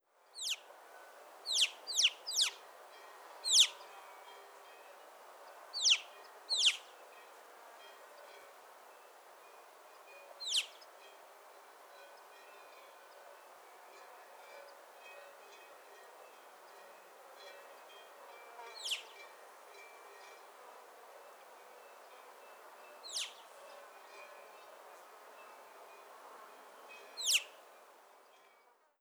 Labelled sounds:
Alpine Chough (Pyrrhocorax graculus)
- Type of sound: call, flight call
- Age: adult
- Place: Montaña Central (near El Campo), Asturias, Principado de Asturias, Spain
- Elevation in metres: 1600
- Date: 2023-07-30 16:00
- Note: An adult leaving the breeding colony